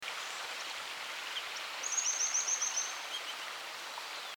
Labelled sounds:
Amethyst Sunbird (Chalcomitra amethystina)
- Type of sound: call
- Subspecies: kirkii
- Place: riverine miombo past Morogoro university, Morogoro Region, Tanzania
- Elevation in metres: 360
- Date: 2017-10-15 08:20